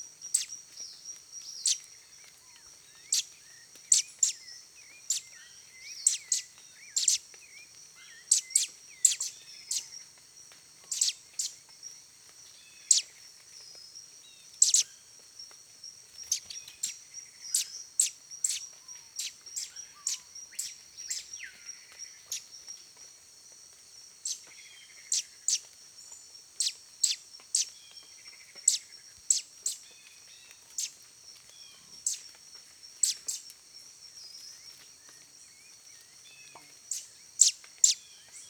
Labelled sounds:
Wedge-billed Woodcreeper (Glyphorynchus spirurus)